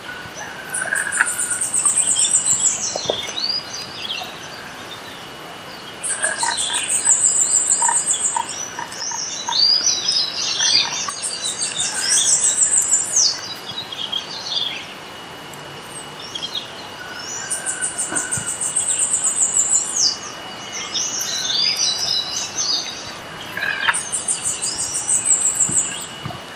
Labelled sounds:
Bananaquit (Coereba flaveola)
- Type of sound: song
- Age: adult
- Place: Maceió, Maceió, State of Alagoas, Brazil
- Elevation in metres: 60
- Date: 2022-01-08 5:28